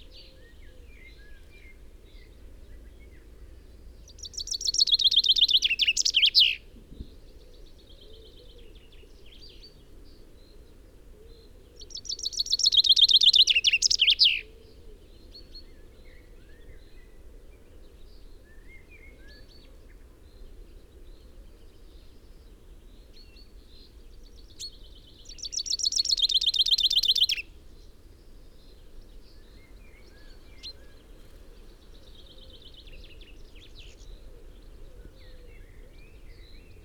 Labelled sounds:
Common Chaffinch (Fringilla coelebs)
- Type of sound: song